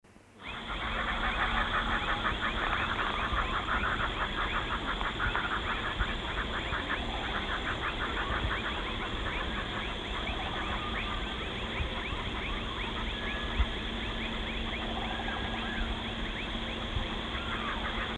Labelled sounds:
Speckled Chachalaca (Ortalis guttata)
- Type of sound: song
- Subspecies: guttata
- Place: Finca La Pradera, Parroquia Remolinos, Municipio Puerto Lopez, Meta, Colombia
- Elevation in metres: 400
- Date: 2000-04-17 18:00